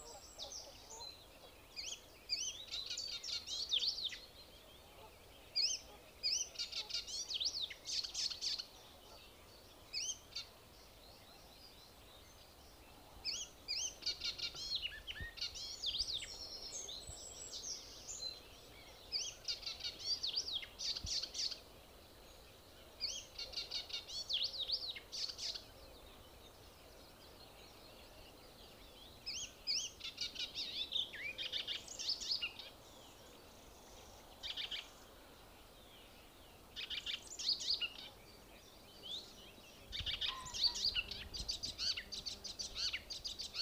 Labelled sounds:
Icterine Warbler (Hippolais icterina)
- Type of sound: song